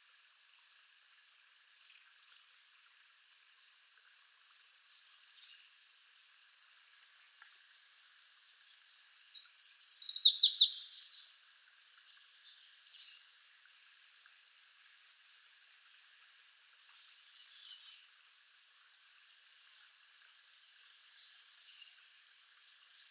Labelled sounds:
American Yellow Warbler (Setophaga aestiva)
- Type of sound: song